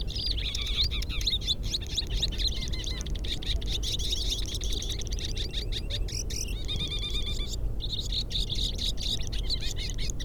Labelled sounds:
Ethiopian Swallow (Hirundo aethiopica)